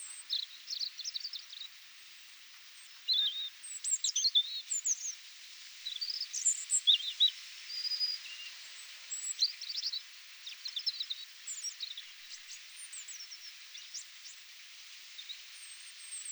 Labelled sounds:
European Robin (Erithacus rubecula)